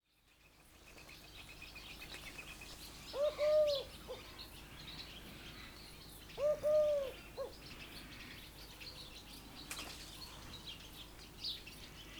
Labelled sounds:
Eurasian Collared Dove (Streptopelia decaocto)
- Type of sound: song
- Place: Gmina Krzemieniewo (near Bojanice), leszczyński, Wielkopolskie, Poland
- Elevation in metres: 80
- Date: 2022-08-17 07:08